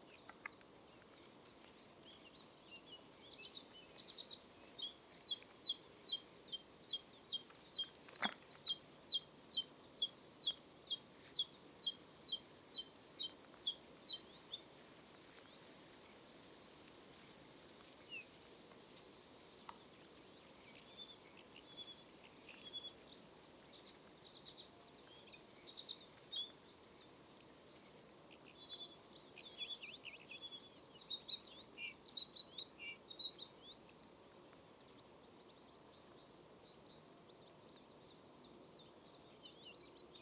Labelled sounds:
Bluethroat (Luscinia svecica)
- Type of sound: song